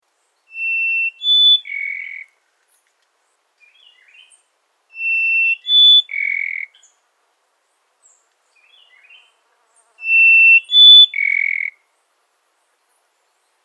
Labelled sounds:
Chestnut-breasted Wren (Cyphorhinus thoracicus)
- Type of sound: song
- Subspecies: thoracicus
- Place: Peru Abra Maruncunca, Puno, Peru
- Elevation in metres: 2050
- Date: 2009-11-08 11:20